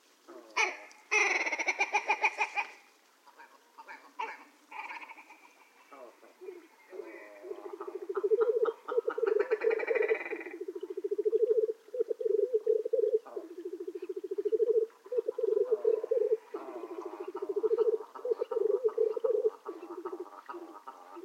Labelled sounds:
Willow Ptarmigan (Lagopus lagopus)
- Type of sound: call, song, mating calls
- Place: Kvaløya, Tromsø, Troms, Norway
- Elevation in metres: 440
- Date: 2017-05-09 05:00